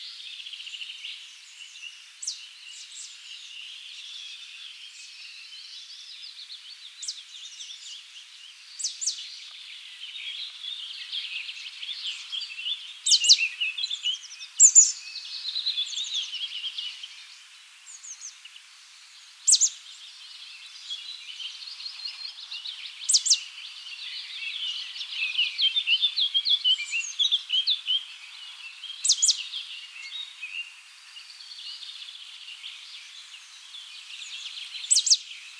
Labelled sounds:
Marsh Tit (Poecile palustris)
- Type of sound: call